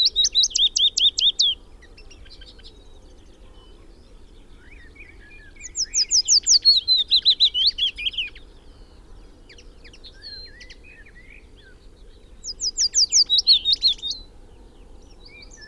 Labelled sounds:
Willow Warbler (Phylloscopus trochilus)
- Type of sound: song